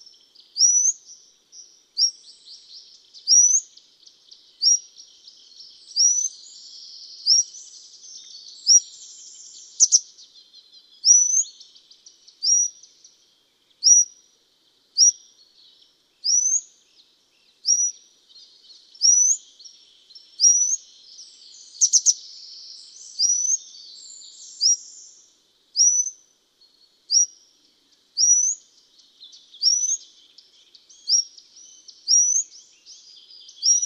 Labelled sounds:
Grey Wagtail (Motacilla cinerea)
- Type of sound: alarm call